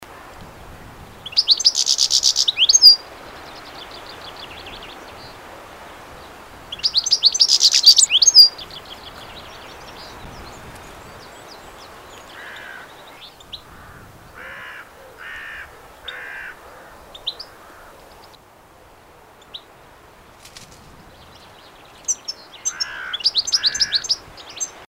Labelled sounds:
European Goldfinch (Carduelis carduelis)
- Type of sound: flight call, song
- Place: Blackness, Falkirk, Scotland, United Kingdom
- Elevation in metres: 0
- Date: 2013-05-11 06:30
- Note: In a small bush next to the ocean